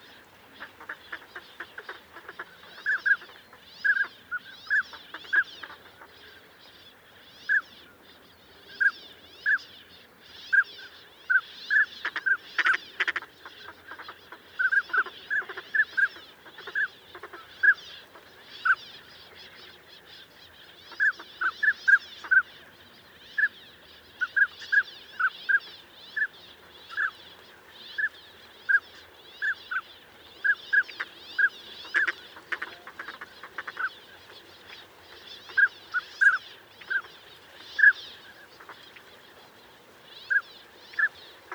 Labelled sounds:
Northern Pintail (Anas acuta)
- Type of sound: call